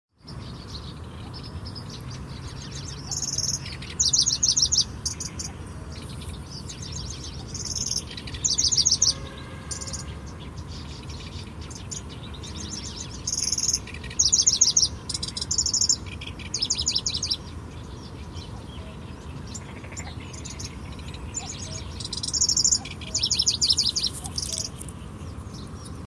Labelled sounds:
Pallas's Grasshopper Warbler (Helopsaltes certhiola)
- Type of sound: song
- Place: Olympic Forest Park, Beijing, China
- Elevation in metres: 40
- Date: 2014-05-28 07:00
- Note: the bird responded to XC155649